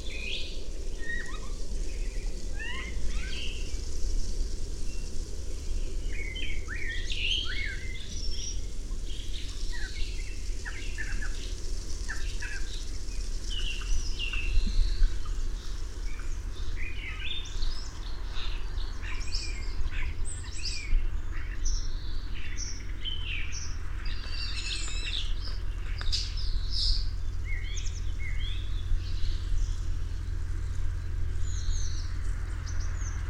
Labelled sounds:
Common Starling (Sturnus vulgaris)
- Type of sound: song